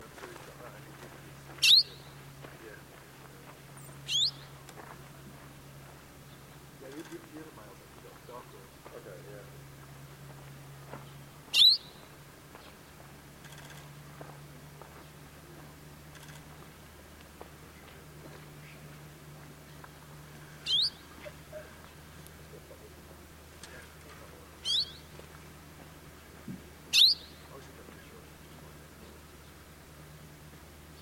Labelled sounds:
Common Rosefinch (Carpodacus erythrinus)
- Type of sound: call
- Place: Bulgan, Ömnögovi, Mongolia
- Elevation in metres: 1400
- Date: 2017-05-22 06:35